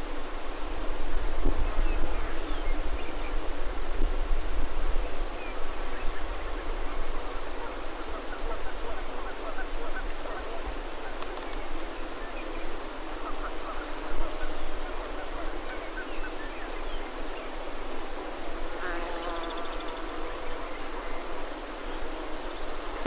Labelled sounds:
Grasshopper Sparrow (Ammodramus savannarum)
- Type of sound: song